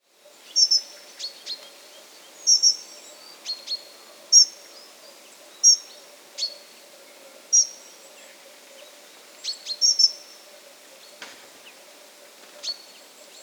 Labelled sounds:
Dunnock (Prunella modularis)
- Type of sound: call
- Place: Saint-Louis-et-Parahou, Aude, Occitanie, France
- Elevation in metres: 900
- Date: 2020-10-31 07:30